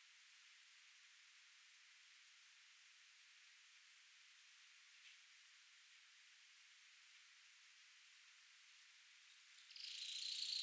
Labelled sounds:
Cream-winged Cinclodes (Cinclodes albiventris)
- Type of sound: call